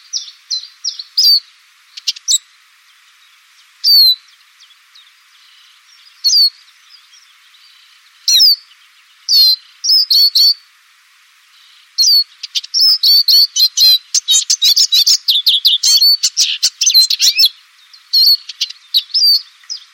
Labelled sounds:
Eurasian Siskin (Spinus spinus)